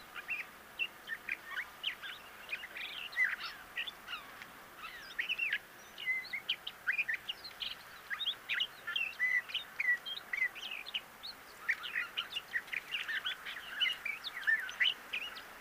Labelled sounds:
Sage Thrasher (Oreoscoptes montanus)
- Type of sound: song
- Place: Clark's Dry Lake, Borrego Springs, San Diego County, California, United States
- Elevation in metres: 170
- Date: 2013-03-22 13:29
- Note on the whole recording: soft singing recorded from close range from a bird not seen, hidden in brush